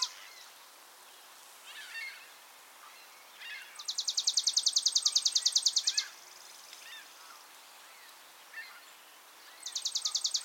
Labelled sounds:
Chipping Sparrow (Spizella passerina)
- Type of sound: song